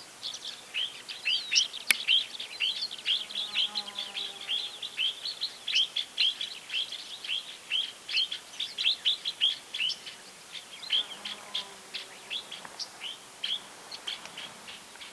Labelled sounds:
Eastern Rock Nuthatch (Sitta tephronota)
- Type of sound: alarm call